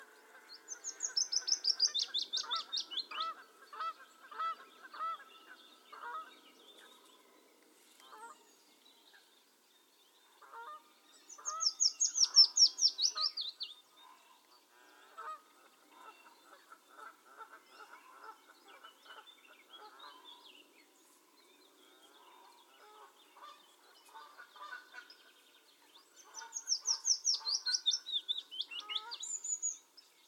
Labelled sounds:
Willow Warbler (Phylloscopus trochilus)
- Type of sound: song
- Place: Forêt Domaniale de Rambouillet (near Les Bréviaires), Yvelines, Île-de-France, France
- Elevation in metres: 170
- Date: 2021-04-08 08:00